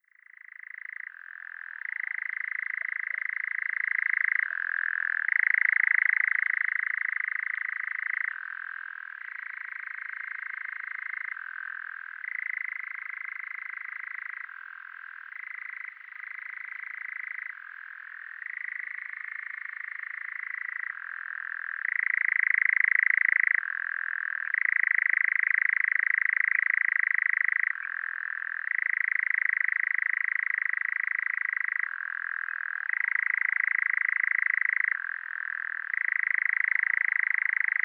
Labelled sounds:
European Nightjar (Caprimulgus europaeus)
- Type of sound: song
- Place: Agos-Vidalos, Hautes-Pyrénées, Occitanie, France
- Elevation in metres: 550
- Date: 2017-07-10 22:18